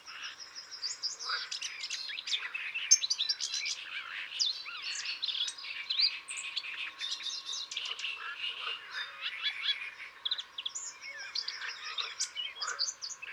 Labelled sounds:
Common Whitethroat (Curruca communis)
- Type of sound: song